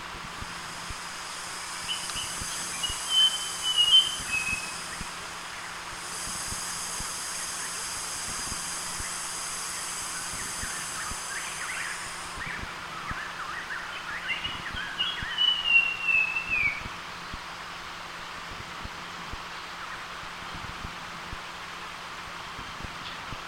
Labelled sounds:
Northern Fantail (Rhipidura rufiventris)